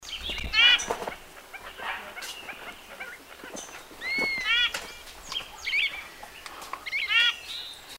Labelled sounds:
Black-vented Oriole (Icterus wagleri)
- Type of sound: call
- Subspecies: wagleri
- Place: Eco Hotel Uxlabil, Atitlan, Guatemala
- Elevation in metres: 1600
- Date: 2013-03-08 18:30
- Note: A pair seen from the balcony of the lodge in the gardens